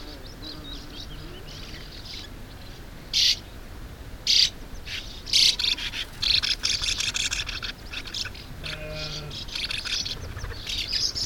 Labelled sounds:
Sand Martin (Riparia riparia)